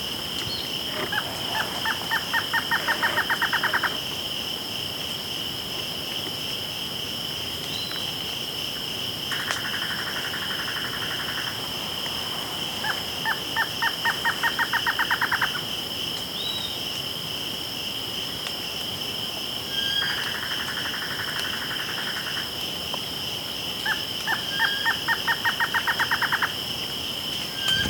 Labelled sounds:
Northern Slaty Antshrike (Thamnophilus punctatus)
- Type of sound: call, song
- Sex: female, male
- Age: adult
- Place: Tamborapa, Cajamarca, Peru
- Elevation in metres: 500
- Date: 2013-08-01 07:30